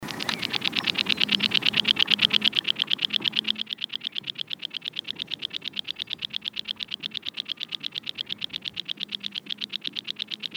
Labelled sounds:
Brown Bush Warbler (Locustella luteoventris)
- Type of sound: song
- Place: Emei Feng, Fujian, China
- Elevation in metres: 1600
- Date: 2014-05-14 09:45